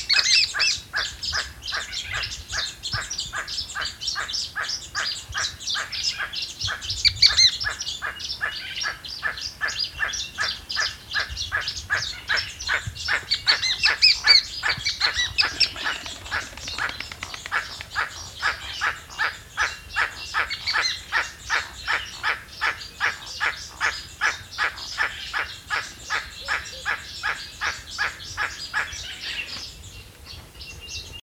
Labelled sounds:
White-throated Toucanet (Aulacorhynchus albivitta)
- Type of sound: song